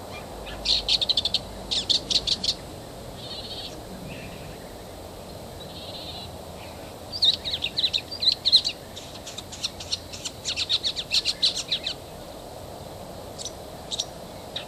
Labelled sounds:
Woodchat Shrike (Lanius senator)
- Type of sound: song
- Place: Kolan, o. Pag, Zadarska županija, Croatia
- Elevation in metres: 70
- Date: 2019-06-04 10:30